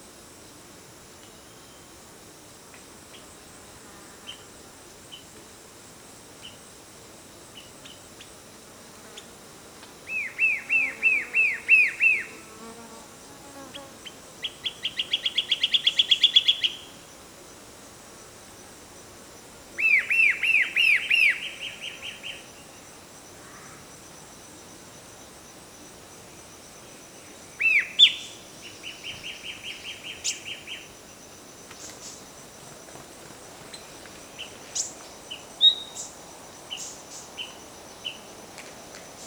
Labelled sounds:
Himalayan Cutia (Cutia nipalensis)